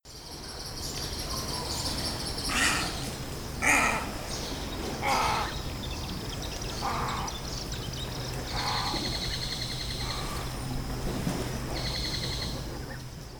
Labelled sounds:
Little Egret (Egretta garzetta)
- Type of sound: flight call
- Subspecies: garzetta
- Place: Botanical Gardens Entebbe, Wakisso District, Uganda
- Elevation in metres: 1100
- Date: 2013-06-07 06:30